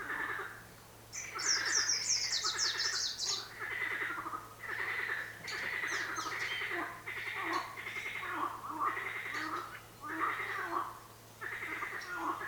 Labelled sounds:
Greenish Warbler (Phylloscopus trochiloides)
- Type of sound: song